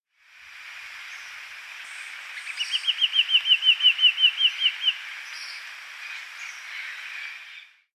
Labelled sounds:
Yellow-cheeked Becard (Pachyramphus xanthogenys)
- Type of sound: song
- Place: Abra Patricia road, San Martín, Peru
- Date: 2007-12-31 14:30
- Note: ID certainty 100%. (Archiv. tape 524 side A track 55 seq. B)